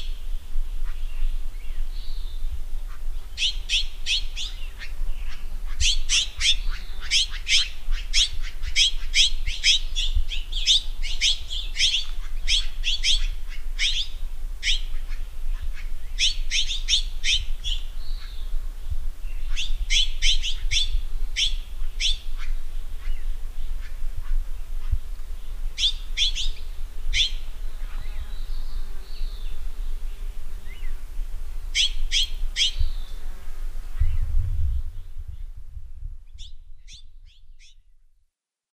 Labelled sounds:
Mexican Jay (Aphelocoma wollweberi)
- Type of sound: call